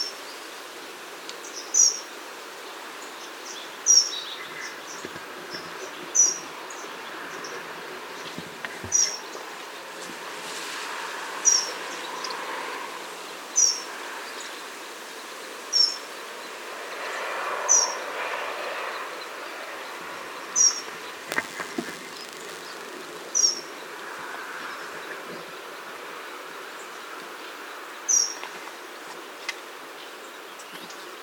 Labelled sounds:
Dunnock (Prunella modularis)
- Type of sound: call